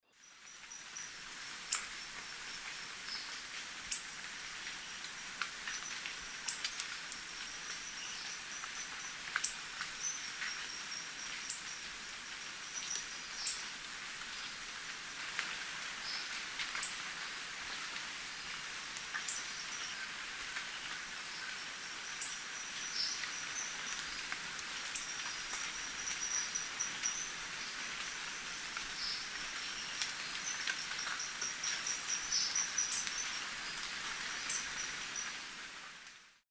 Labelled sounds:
Chestnut-capped Brushfinch (Arremon brunneinucha)
- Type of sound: alarm call
- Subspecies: frontalis
- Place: Esmeraldas: San Vicente Alto, Cordillera de Lachas, Cotacachi-Cayapas Ecological Reserve, Ecuador
- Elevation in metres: 1750
- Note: Moore et al. 2013: Bird Sounds of Ecuador DVD 2 or more birds. Edited